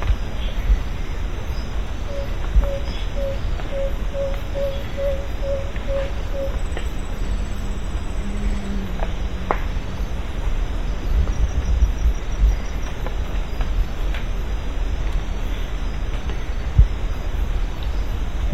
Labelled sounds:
Tawny-bellied Screech Owl (Megascops watsonii)